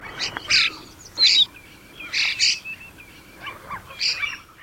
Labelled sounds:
Common Starling (Sturnus vulgaris)
- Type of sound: call
- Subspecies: vulgaris
- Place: Hiu, Uusikaupunki, Southwest Finland, Finland
- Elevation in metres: 0
- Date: 2011-06-17 07:00